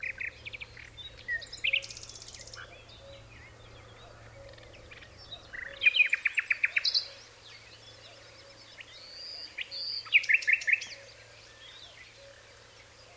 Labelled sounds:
Common Nightingale (Luscinia megarhynchos)
- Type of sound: song
- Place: Béruges, Vienne, Poitou-Charentes, France
- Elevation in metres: 130
- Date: 2013-06-06 20:00